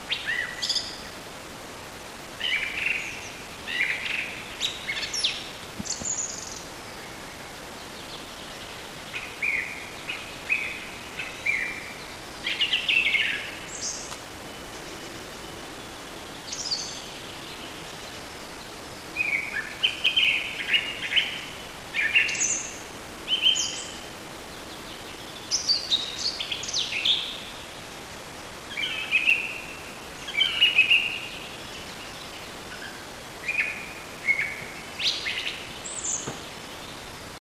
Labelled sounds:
Song Thrush (Turdus philomelos)
- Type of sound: song